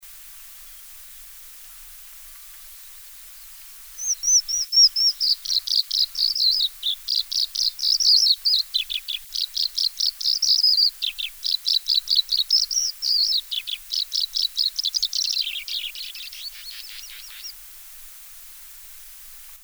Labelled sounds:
Archer's Lark (Heteromirafra archeri)
- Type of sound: song
- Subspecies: sidamoensis
- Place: Liben Plain, Ethiopia
- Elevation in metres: 1600
- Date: 2011-11-10 09:22
- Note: We were at this bird for 30min, keeping distance, but trying photographing and sound recording. High winds were obstacles to both efforts. Here is a single song bout from the ground that was not thoroughly demolished by wind. Bird at approx. 20m distance